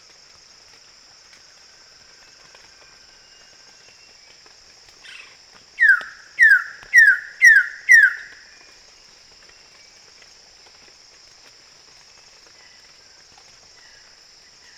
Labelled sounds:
Wilson's Bird-of-paradise (Diphyllodes respublica)
- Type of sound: song